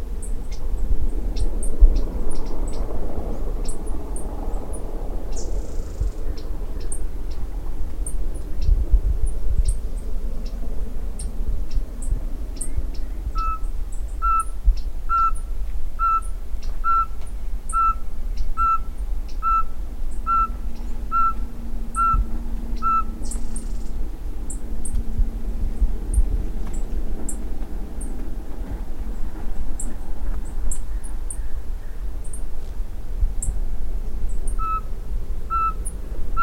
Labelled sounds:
Yungas Pygmy Owl (Glaucidium bolivianum)
- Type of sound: Call?